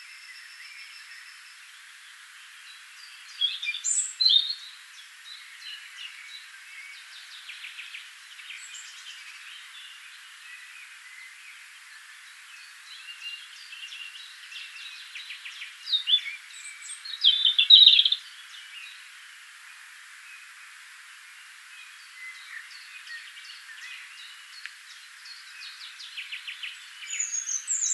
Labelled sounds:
European Robin (Erithacus rubecula)
- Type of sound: song